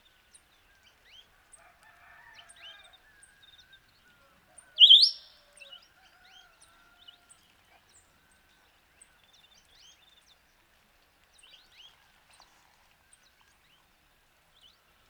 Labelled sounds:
Andean Tinamou (Nothoprocta pentlandii)
- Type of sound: song